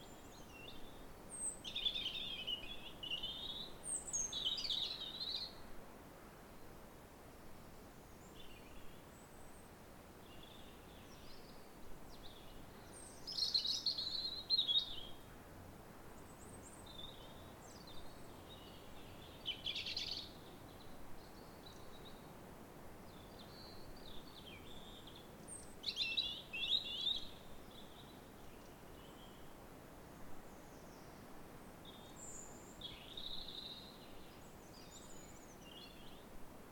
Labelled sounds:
European Robin (Erithacus rubecula)
- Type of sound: song